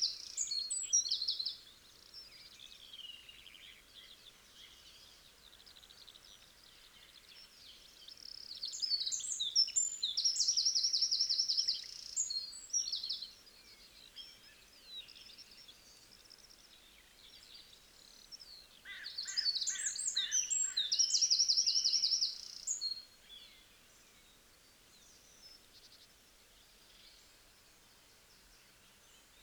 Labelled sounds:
Eurasian Wren (Troglodytes troglodytes)
- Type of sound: song